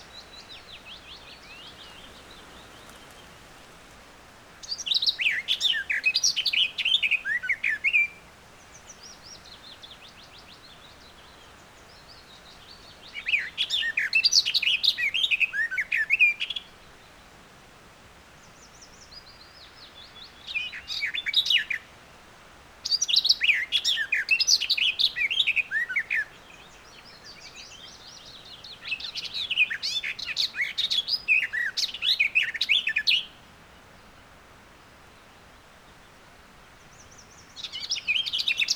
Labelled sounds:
Garden Warbler (Sylvia borin)